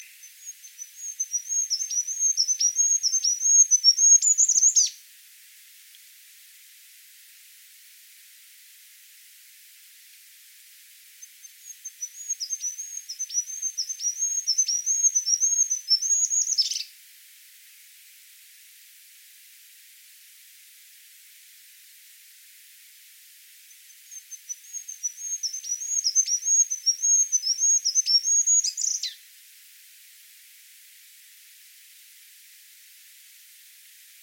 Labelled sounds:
Goldcrest (Regulus regulus)
- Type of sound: song
- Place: Habkern, Interlaken District, Canton of Bern, Switzerland
- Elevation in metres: 1300
- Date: 2014-04-17 09:00